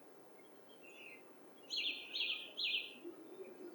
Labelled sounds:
Red-eyed Vireo (Vireo olivaceus)
- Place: Beijumerbos, Groningen, Groningen, Netherlands
- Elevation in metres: 0
- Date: 2021-03-15 18:00
- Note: Identity not certain, small wood near town